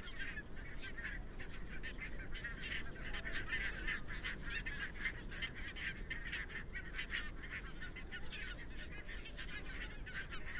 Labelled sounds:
Barnacle Goose (Branta leucopsis)